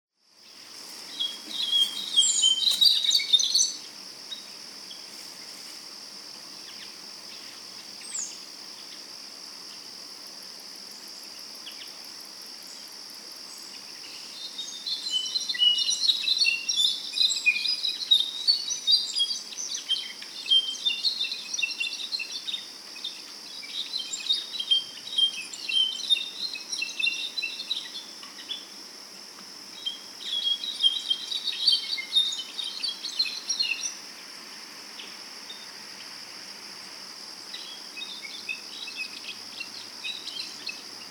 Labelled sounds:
Brown-backed Solitaire (Myadestes occidentalis)
- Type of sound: song
- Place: Biotopo del Quetzal, Guatemala
- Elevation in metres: 1800
- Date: 2008-09-18